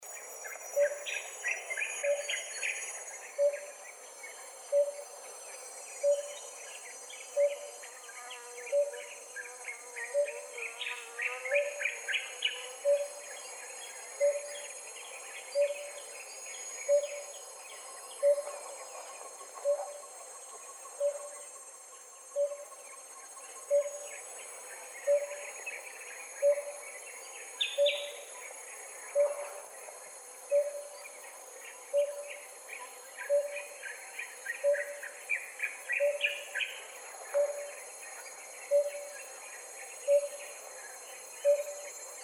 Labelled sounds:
Yellow-billed Barbet (Trachyphonus purpuratus)
- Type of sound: song
- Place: Mubwindi trail, Ruhija, Bwindi Impenetrable Forest, Uganda
- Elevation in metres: 2200
- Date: 2015-02-27 14:56